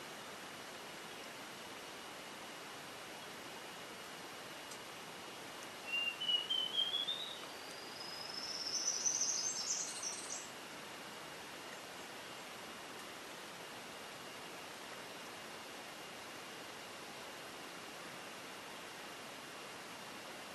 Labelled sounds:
Northern Chestnut-tailed Antbird (Sciaphylax castanea)
- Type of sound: song